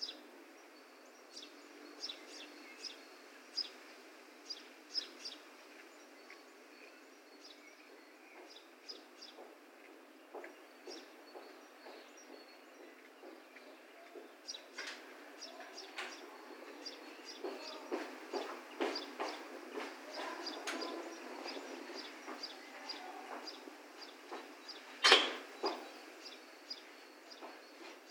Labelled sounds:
House Sparrow (Passer domesticus)